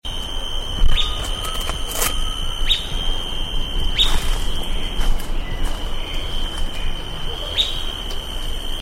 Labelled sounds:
Olivaceous Woodcreeper (Sittasomus griseicapillus)
- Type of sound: song
- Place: Goiânia, Goiás., Brazil
- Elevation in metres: 670
- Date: 2009-08-18 18:35